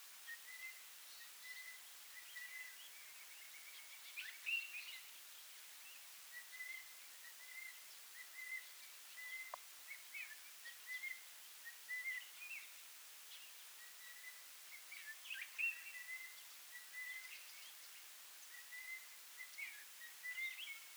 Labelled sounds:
Angolan Cave Chat (Cossypha ansorgei)
- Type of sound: call